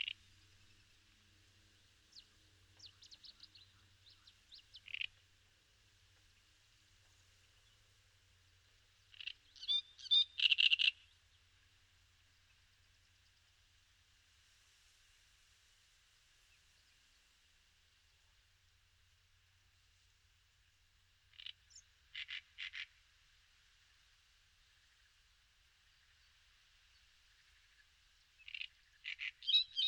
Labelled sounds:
Great Reed Warbler (Acrocephalus arundinaceus)
- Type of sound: song